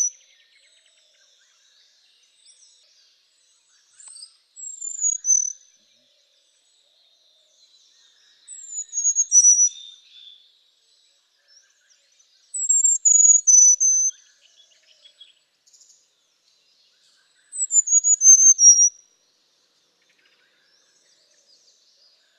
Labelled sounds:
Small Niltava (Niltava macgrigoriae)
- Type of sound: Song